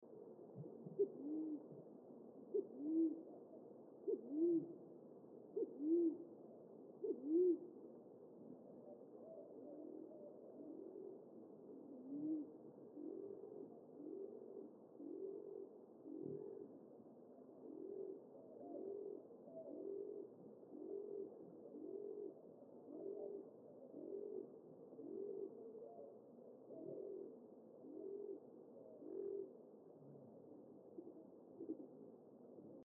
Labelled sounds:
Band-tailed Pigeon (Patagioenas fasciata)
- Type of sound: call, song
- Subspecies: fasciata
- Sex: male, uncertain
- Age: adult
- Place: Portal, Arizona, United States
- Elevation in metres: 1400
- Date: 2020-05-24 09:02
- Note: song followed by growling coos, each coo with a major upward movement of the head and neck, the chest puffed out, as it was bowing and pumping toward another bird perched next to it on a utility cable (part of a large flock on the cable)